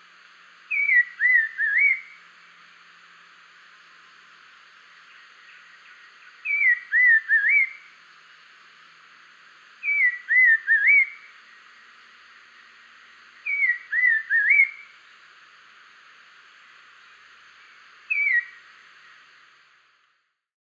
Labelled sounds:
Abbott's Babbler (Malacocincla abbotti)
- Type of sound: song